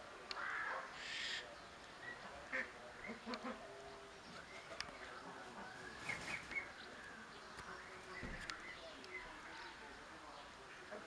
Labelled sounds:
Eurasian Jay (Garrulus glandarius)
- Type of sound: call